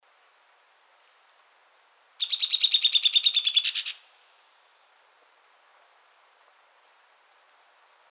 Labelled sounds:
Ladder-backed Woodpecker (Dryobates scalaris)
- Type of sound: call
- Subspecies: lucasanus
- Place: Rio El Aguajo, near San Antonio de la Sierra, Baja Sur, Mexico
- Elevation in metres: 700
- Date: 2019-02-21 12:07
- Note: one whinny by a male